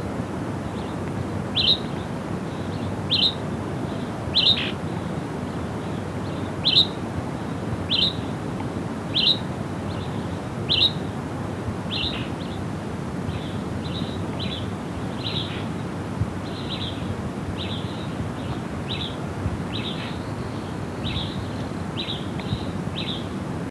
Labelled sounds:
Sierran Elaenia (Elaenia pallatangae)
- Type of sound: dawn song